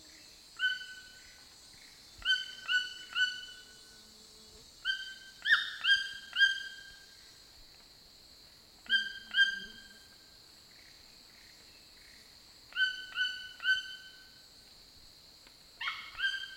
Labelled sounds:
White-throated Toucan (Ramphastos tucanus)